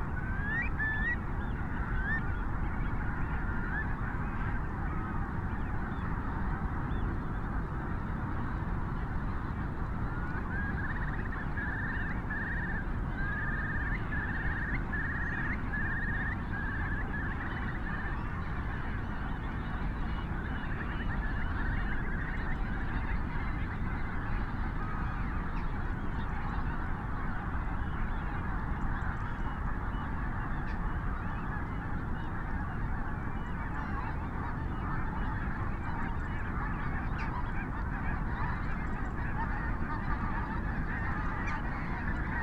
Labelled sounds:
Pink-footed Goose (Anser brachyrhynchus)